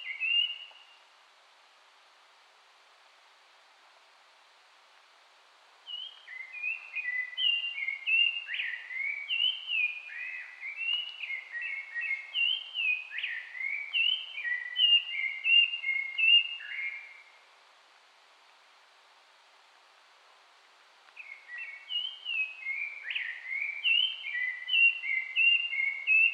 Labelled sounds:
Rufous-bellied Thrush (Turdus rufiventris)
- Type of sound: song